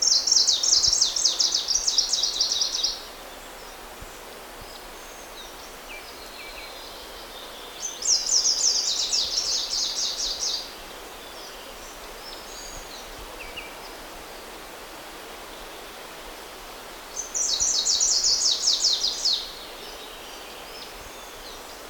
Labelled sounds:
Greenish Warbler (Phylloscopus trochiloides)
- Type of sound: song